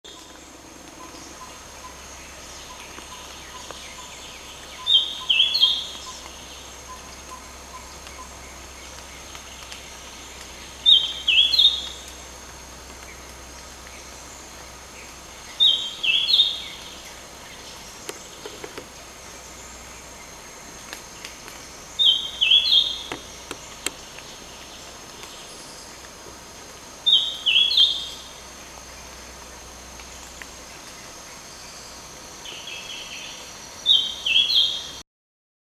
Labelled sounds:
Neumann's Warbler (Urosphena neumanni)
- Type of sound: song
- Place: Rusizi, Western Province, Rwanda
- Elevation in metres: 2400
- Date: 2015-06-20 07:30